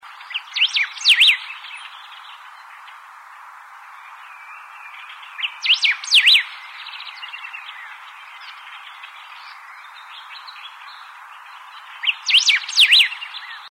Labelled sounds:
Golden-billed Saltator (Saltator aurantiirostris)
- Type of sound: song
- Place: Alarachi, Tarija, Bolivia
- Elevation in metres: 1300
- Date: 2004-08-30 7:57